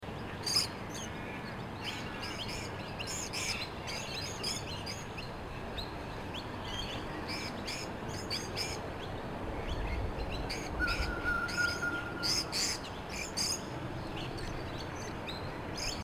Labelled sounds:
Purple-crowned Lorikeet (Parvipsitta porphyrocephala)
- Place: Strathmore, Moonee Valley City, Victoria, Australia
- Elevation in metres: 40
- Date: 2020-11-22 09:00
- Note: A flock of birds calling from trees beside Moonee Ponds Creek